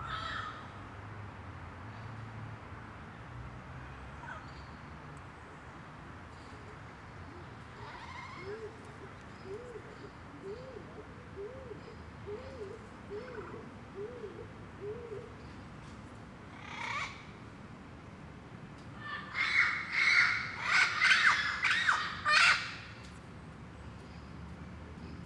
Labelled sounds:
Yellow-headed Amazon (Amazona oratrix)
- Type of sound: call